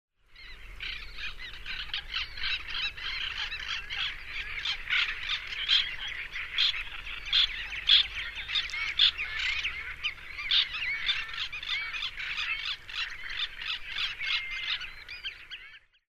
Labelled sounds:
White-winged Tern (Chlidonias leucopterus)
- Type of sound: call
- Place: Zhalanash lake, Kazakhstan
- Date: 2023-05-27 12:30